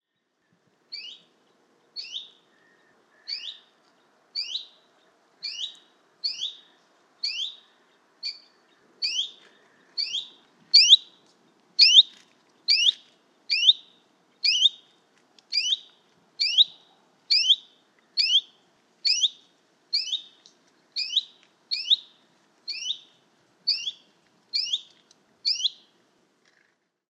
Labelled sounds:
Common Chiffchaff (Phylloscopus collybita)
- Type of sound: call
- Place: Kåddis, Umeå, Västerbottens län, Sweden
- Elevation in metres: 60
- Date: 2023-07-20 06:00